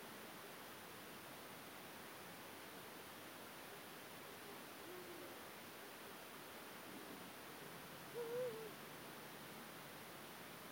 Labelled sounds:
Eurasian Eagle-Owl (Bubo bubo)
- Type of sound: song